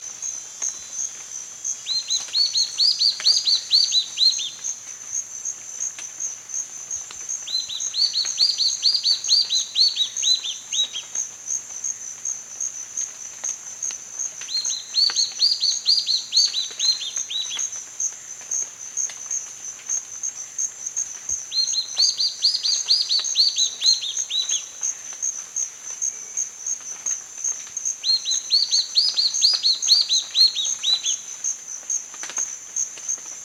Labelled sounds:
Spot-backed Antbird (Hylophylax naevius)
- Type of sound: song
- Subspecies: naevius
- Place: Km 67 area, Bolivar, Venezuela
- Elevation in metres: 100
- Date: 2002-08-03 07:00
- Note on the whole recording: ID certainty 100%. (Archiv. tape 158 side B track 24 seq. A)